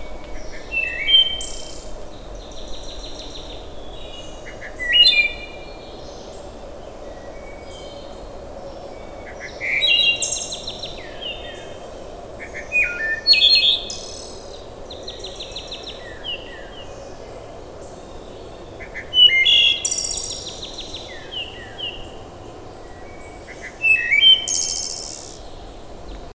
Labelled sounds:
Wood Thrush (Hylocichla mustelina)
- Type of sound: song